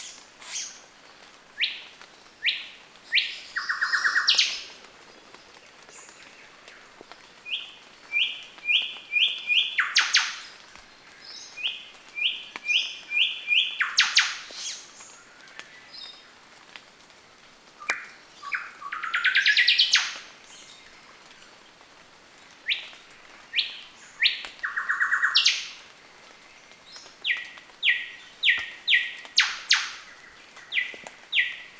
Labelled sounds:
Oriole Whistler (Pachycephala orioloides)
- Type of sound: song